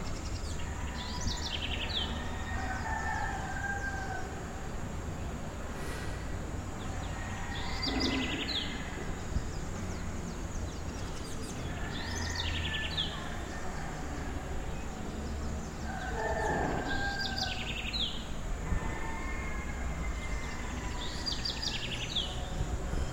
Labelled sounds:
House Wren (Troglodytes aedon)
- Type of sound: song